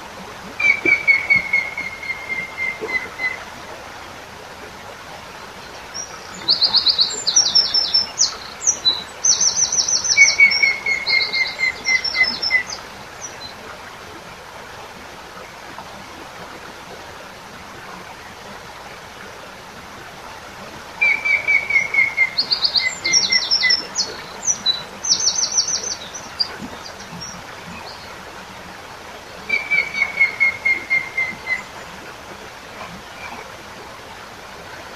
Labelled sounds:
Grey-headed Woodpecker (Picus canus)
- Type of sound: song